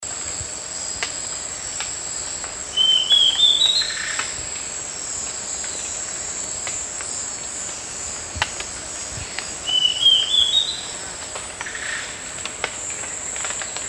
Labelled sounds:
Northern Chestnut-tailed Antbird (Sciaphylax castanea)
- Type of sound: song
- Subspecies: centunculorum
- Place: Pastaza: Kapawi area, left bank Río Pastaza, Ecuador
- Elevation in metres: 210
- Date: 1996-10-24